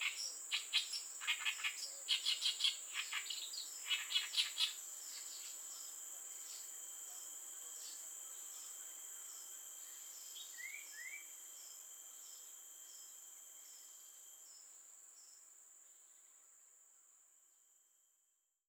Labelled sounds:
Oriental Reed Warbler (Acrocephalus orientalis)
- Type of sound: song